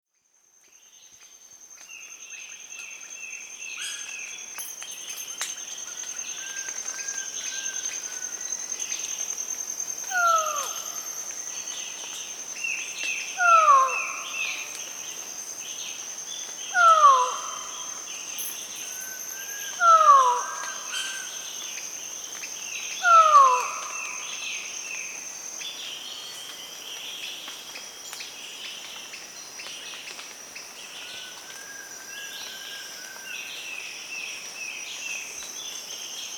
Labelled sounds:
Slaty-backed Forest Falcon (Micrastur mirandollei)
- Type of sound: song
- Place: Mana, piste ONF Dégrad Florian, French Guiana
- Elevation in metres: 20
- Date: 2010-09-03